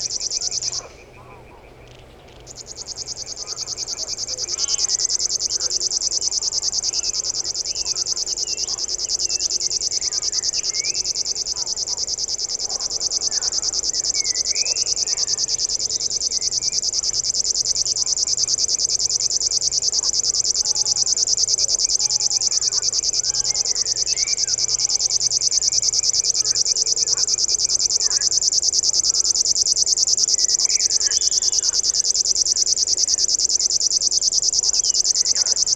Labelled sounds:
River Warbler (Locustella fluviatilis)